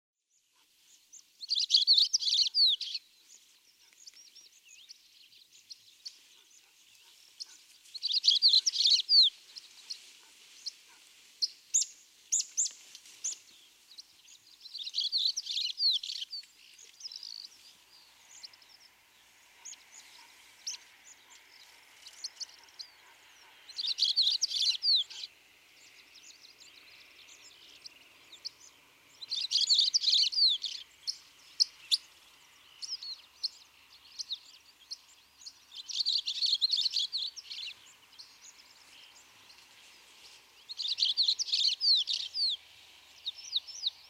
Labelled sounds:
Przevalski's Finch (Urocynchramus pylzowi)
- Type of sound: song
- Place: Mountains SW of Koko Nor, Qinghai, China
- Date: 2019-07-10 07:00